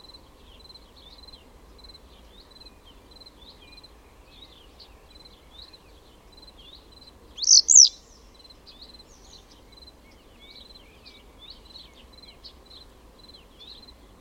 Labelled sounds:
Western Yellow Wagtail (Motacilla flava)
- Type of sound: song